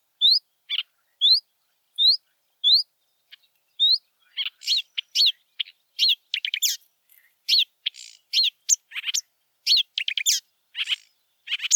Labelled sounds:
Marsh Warbler (Acrocephalus palustris)
- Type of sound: song